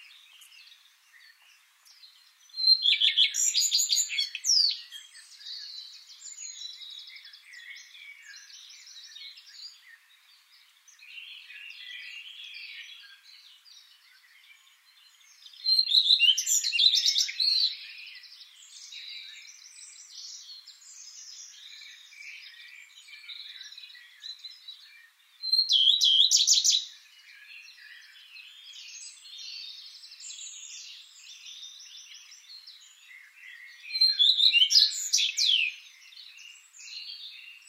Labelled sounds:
Common Redstart (Phoenicurus phoenicurus)
- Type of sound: song